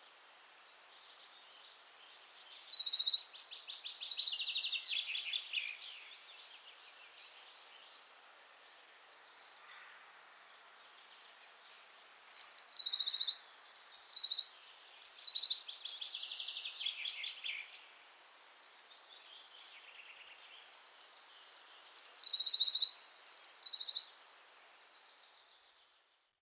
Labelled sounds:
Eurasian Blue Tit (Cyanistes caeruleus)
- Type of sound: song